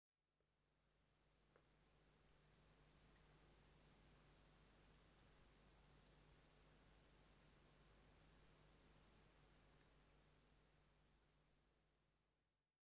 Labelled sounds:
Redwing (Turdus iliacus)
- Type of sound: nocturnal flight call
- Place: Rùm, Highland Council, Scotland, United Kingdom
- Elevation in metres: 10
- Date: 2022-10-22 21:02